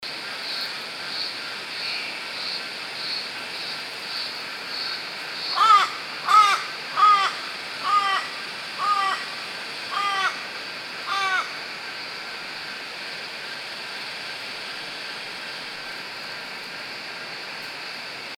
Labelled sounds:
Australian Raven (Corvus coronoides)
- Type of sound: call
- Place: Royal National Park, New South Wales, Australia
- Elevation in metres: 50
- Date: 2013-12-01 19:00
- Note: Recorded near a very loud stream, there were many cicadas calling as well